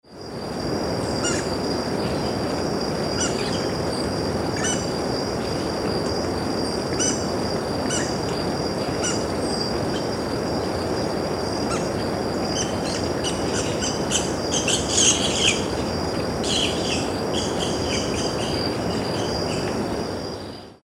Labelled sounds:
Green-cheeked Parakeet (Pyrrhura molinae)
- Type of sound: call, calls by single (perched?), then flock taking off
- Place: Jujuy: PN Calilegua: Aguas Negras, Argentina
- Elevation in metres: 600
- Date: 2000-02-24 08:00
- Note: Tape ref. (B 405-416)